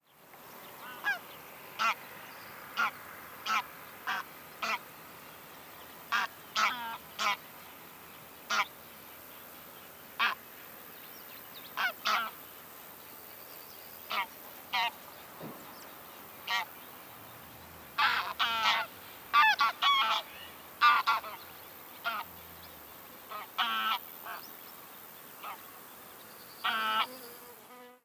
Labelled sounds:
Greylag Goose (Anser anser)
- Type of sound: flight call
- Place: Gmina Krzywiń (near Krzywiń), kościański, wielkopolskie, Poland
- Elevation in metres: 70
- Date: 2021-08-10 09:35
- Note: Small forest, fields and meadows ecotone. ME 66, Tascam DR-100 MK III